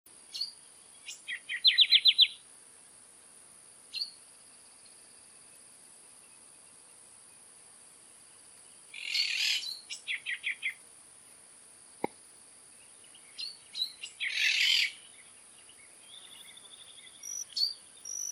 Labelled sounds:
Unicolored Blackbird (Agelasticus cyanopus)
- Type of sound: song
- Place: 10 km S Pocone on Transpantaneira, Mato Grosso, Brazil
- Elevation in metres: 120
- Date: 2017-10-15 16:01